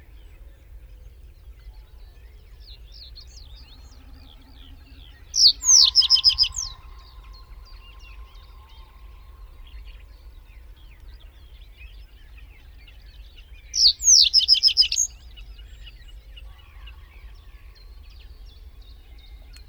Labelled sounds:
Common Reed Bunting (Emberiza schoeniclus)
- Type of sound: song